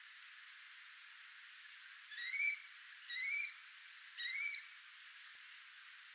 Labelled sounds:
Little Grebe (Tachybaptus ruficollis)
- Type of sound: nocturnal flight call
- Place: Tombeek Kerkstraat (near Overijse), Vlaams-Brabant, Vlaanderen, Belgium
- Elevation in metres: 50
- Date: 2021-06-02 01:30